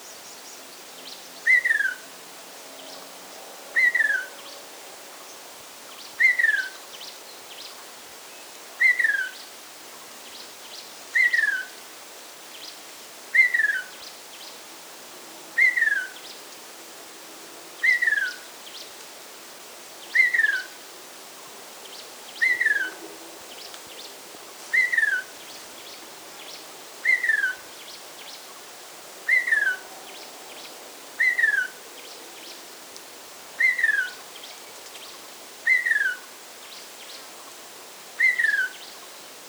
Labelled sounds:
Chestnut-capped Babbler (Timalia pileata)
- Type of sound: call
- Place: Cigombong, Bogor Regency, West Java, Indonesia
- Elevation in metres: 480
- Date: 1997-11-12 10:30
- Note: One in dense scrub along small ravine, at edge of golf course above the lakes. Same bird as XC661282